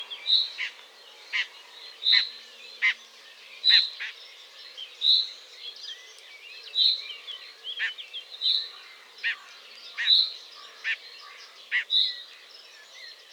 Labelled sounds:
Red-backed Shrike (Lanius collurio)
- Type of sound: call
- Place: Davron, Yvelines, Île-de-France, France
- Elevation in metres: 110
- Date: 2020-05-02 07:00